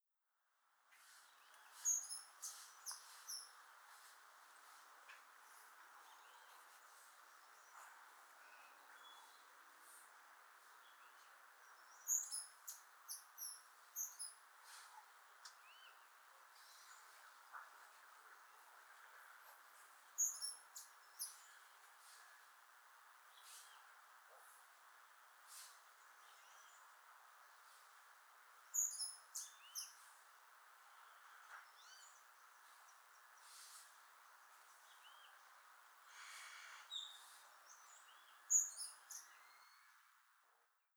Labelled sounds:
Rufous-tailed Hummingbird (Amazilia tzacatl)
- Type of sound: song
- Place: Santa Ana, Provincia de San José (United World College Costa Rica), Costa Rica
- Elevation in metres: 900
- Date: 2015-12-10 06:00
- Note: Distance to bird about 4m. Recording made with a ZoomH1, SoundProfessional stereo mics and gain at 70. Calling from exposed perch on leafless twig of a short-tree/tall shrub approx. 4m in height. Recording cleaned-up/edited with Audacity